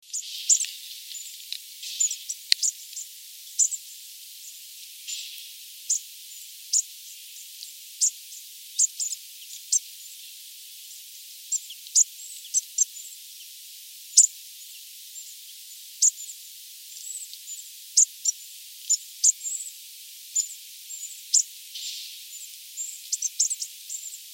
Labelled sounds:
American Bushtit (Psaltriparus minimus)
- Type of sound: call
- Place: Willamette Bluff, North Portland, Multnomah County, Oregon, United States
- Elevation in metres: 50
- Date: 2019-01-04 11:38